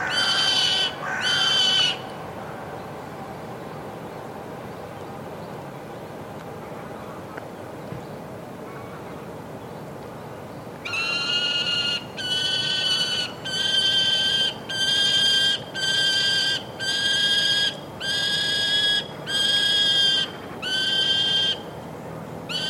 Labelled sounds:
Peregrine Falcon (Falco peregrinus)
- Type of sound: begging call